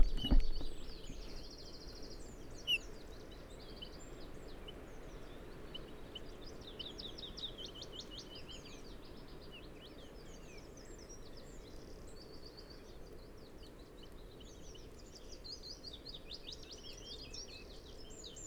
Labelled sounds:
Eurasian Bullfinch (Pyrrhula pyrrhula)
- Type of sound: call
- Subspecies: pyrrhula
- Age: adult
- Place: Ryedale District (near West Lutton), North Yorkshire, England, United Kingdom
- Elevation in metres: 100
- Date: 2022-04-20 05:59
- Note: Bullfinch call ... not edited ... background noise